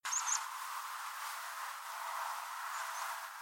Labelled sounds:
Meadow Pipit (Anthus pratensis)
- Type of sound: flight call
- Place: Westbroek, De Bilt, Utrecht, Netherlands
- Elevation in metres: 0
- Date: 2018-11-01 14:00